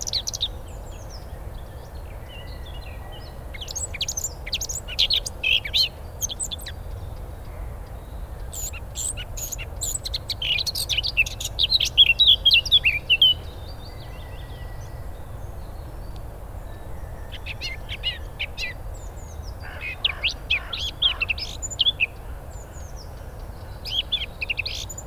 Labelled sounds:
Eurasian Blackcap (Sylvia atricapilla)
- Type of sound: song